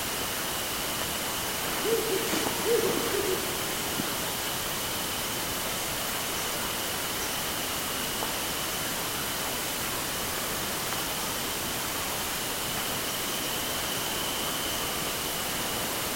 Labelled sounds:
African Wood Owl (Strix woodfordii)
- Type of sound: call